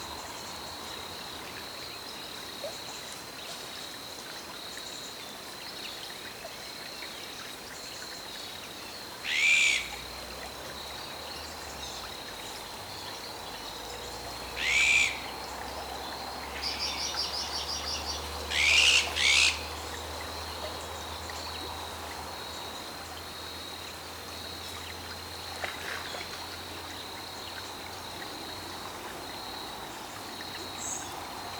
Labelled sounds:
Iberian Magpie (Cyanopica cooki)
- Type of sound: call
- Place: Santiago (near Tavira), Tavira, Faro, Portugal
- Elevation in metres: 10
- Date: 2019-02-07 17:24